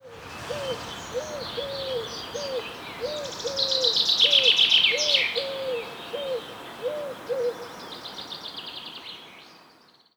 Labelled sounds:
Eurasian Collared Dove (Streptopelia decaocto)
- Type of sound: song
- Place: Liminka, Northern Ostrobothnia, Finland
- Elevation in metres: 10
- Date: 2023-05-14 09:44